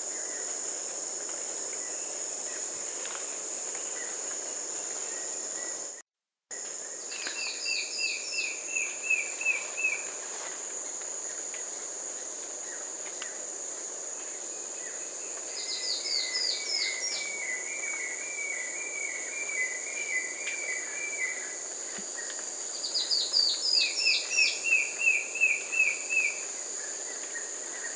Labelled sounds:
Black-headed Antbird (Percnostola rufifrons)
- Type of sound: song